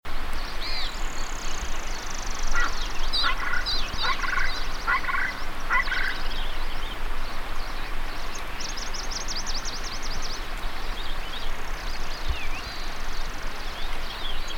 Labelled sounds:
White Eared Pheasant (Crossoptilon crossoptilon)
- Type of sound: song
- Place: Wolong-Balangshan Rd, tunnel area, Sichuan, China
- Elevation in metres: 3500
- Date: 2012-06-02 09:30
- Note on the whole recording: Two cuts spliced together